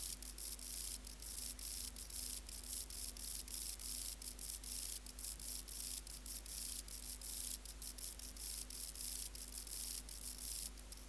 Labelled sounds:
Chorthippus karelini
- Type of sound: courtship song